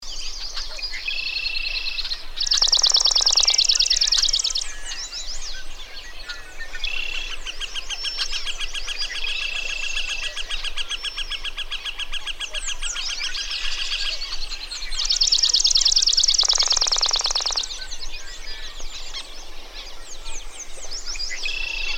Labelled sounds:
Northern Flicker (Colaptes auratus)
- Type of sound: drumming, song
- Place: 3 km south of Fishing Lake, SK, Canada
- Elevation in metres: 560
- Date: 2013-05-28 06:06